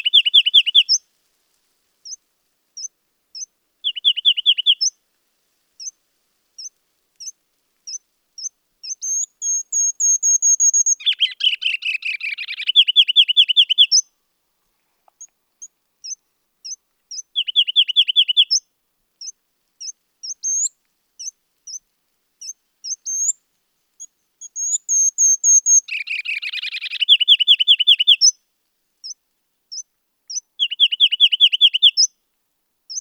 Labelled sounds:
Ruby-crowned Kinglet (Corthylio calendula)